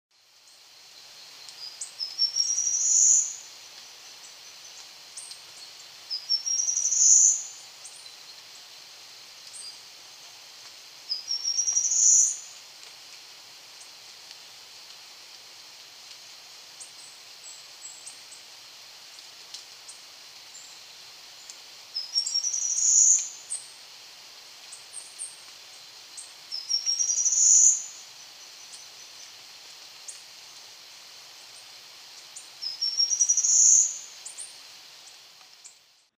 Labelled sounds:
Choco Warbler (Myiothlypis chlorophrys)
- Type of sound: song
- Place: Esmeraldas: El Cristal Alto, Río Pachamama valley, Ecuador
- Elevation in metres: 1250